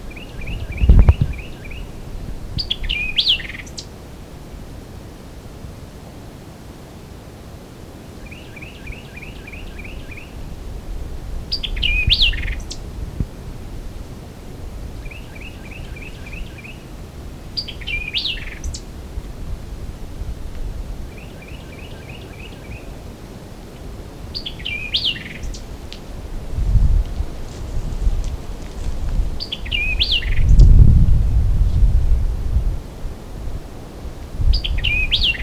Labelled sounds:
White-eyed Vireo (Vireo griseus)
- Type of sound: song